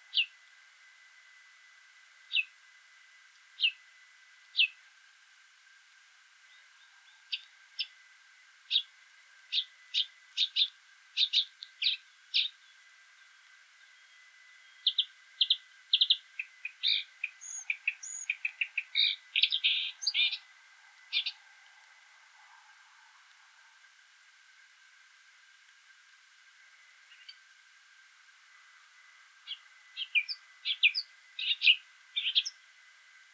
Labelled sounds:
Marsh Warbler (Acrocephalus palustris)
- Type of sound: song